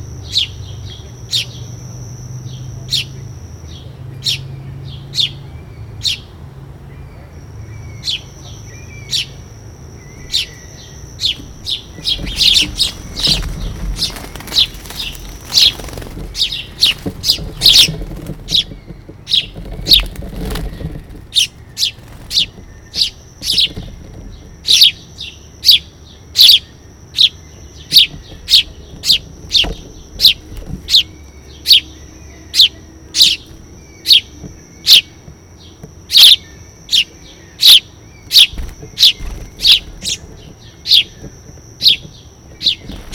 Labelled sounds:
House Sparrow (Passer domesticus)